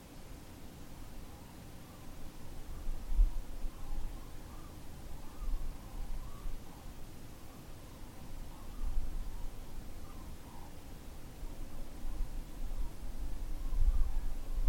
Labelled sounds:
Common Crane (Grus grus)
- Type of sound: nocturnal flight call
- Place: Fléron, Liège, Wallonie, Belgium
- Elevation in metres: 200
- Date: 2021-10-24 22:23
- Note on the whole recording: Migrating birds